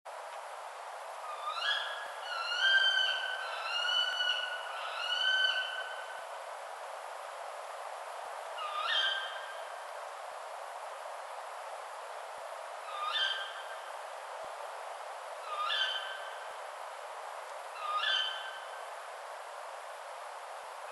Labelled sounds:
Tawny Owl (Strix aluco)
- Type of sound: call
- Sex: female
- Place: Siebentischwald, Augsburg, Bavarian Swabia, Bavaria, Germany
- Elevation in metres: 500
- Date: 2014-09-03 22:00
- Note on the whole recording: in mixed forest - sound was trapped __ are 'kwik' call